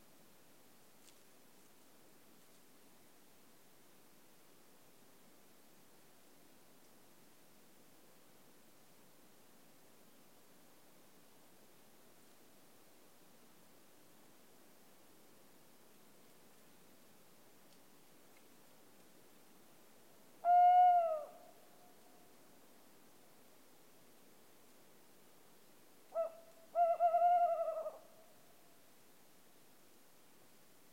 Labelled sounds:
Tawny Owl (Strix aluco)
- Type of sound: song